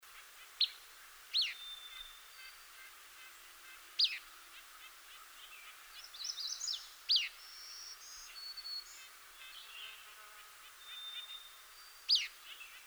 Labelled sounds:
Alder Flycatcher (Empidonax alnorum)
- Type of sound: call
- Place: Seawall, ME, United States
- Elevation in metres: 0
- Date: 2013-07-16 06:20